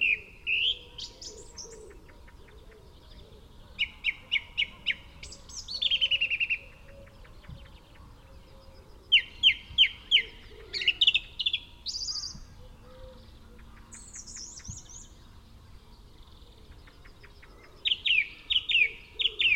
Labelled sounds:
Song Thrush (Turdus philomelos)
- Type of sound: song